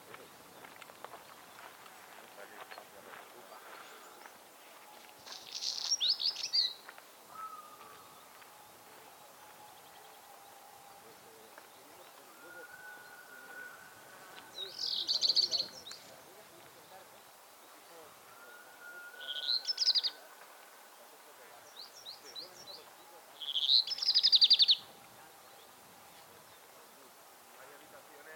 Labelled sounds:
Black Redstart (Phoenicurus ochruros)
- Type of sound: song